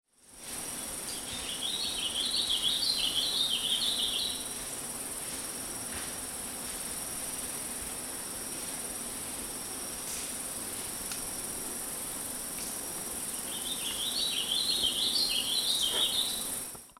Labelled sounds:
Brown-capped Vireo (Vireo leucophrys)
- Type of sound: song
- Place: Reserva de Vida Silvestre El Armado, Olancho, Honduras
- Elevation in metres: 1900
- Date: 2013-05-08 15:30